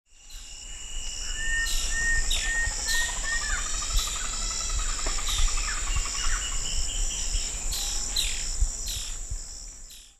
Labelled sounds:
Peruvian Recurvebill (Syndactyla ucayalae)
- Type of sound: song
- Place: Cacoal, Cacoal, Rondônia, Brazil
- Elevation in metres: 190
- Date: 2010-02-26 09:04